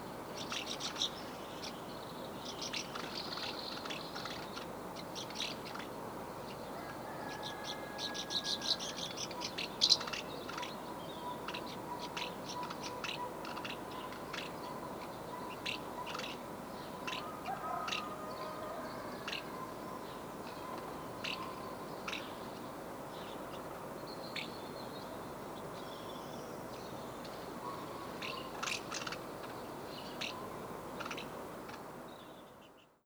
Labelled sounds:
Common House Martin (Delichon urbicum)